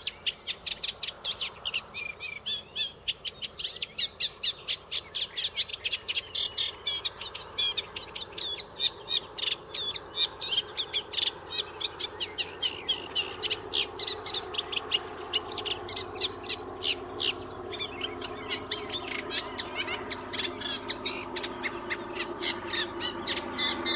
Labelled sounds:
Eurasian Reed Warbler (Acrocephalus scirpaceus)
- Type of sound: song